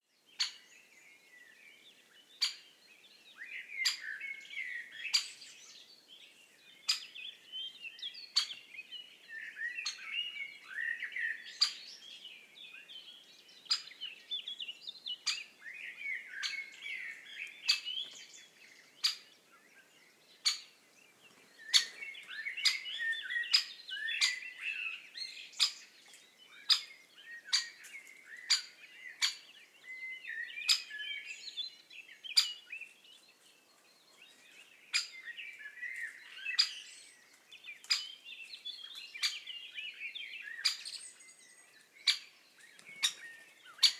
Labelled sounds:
Great Spotted Woodpecker (Dendrocopos major)
- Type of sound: call
- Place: Causses du Quercy Natural Regional Park (near Caniac-du-Causse), Lot, Occitanie, France
- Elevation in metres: 400
- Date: 2021-04-17 19:50
- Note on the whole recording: High-pass filterd (500Hz, 6dB). d100 + em272 clippy stereo